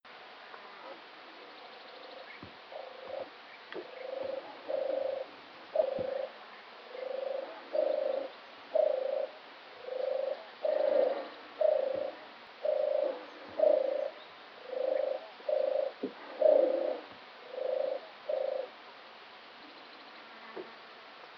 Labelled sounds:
European Turtle Dove (Streptopelia turtur)
- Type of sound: song
- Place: Sierra de Cádiz (near Grazalema), Cádiz, Andalucía, Spain
- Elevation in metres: 800
- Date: 2018-07-29 09:42